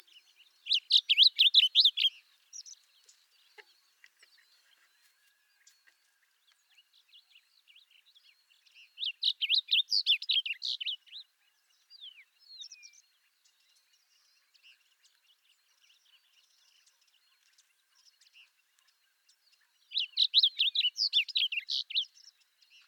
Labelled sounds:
Blue Grosbeak (Passerina caerulea)
- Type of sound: song
- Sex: male
- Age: adult
- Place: Tláhuac (near Mexico City), Mexico City, Mexico
- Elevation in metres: 2200
- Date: 2022-04-19 08:00